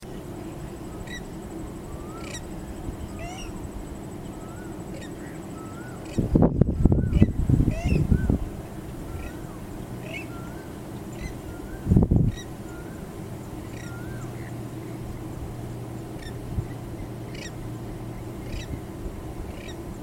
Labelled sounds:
Grey-headed Swamphen (Porphyrio poliocephalus)
- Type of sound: call
- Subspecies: viridis
- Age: adult
- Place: Batang Tiga Paddyfields, Melaka, Malaysia
- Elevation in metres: 10
- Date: 2022-06-25 09:00